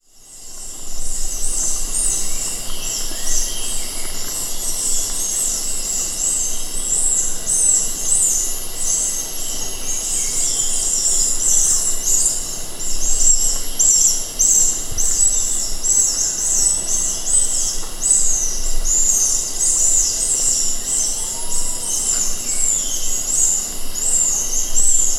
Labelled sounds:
Sooty Barbet (Caloramphus hayii)
- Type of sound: song
- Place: Trail to Krung Ching Waterfall, Khao Luang National Park, Thailand
- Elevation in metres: 300
- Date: 2014-05-21 08:30
- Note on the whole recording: Feeding party of about five individuals